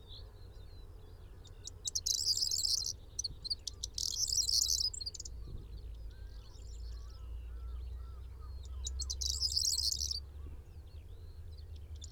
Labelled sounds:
Corn Bunting (Emberiza calandra)
- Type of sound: song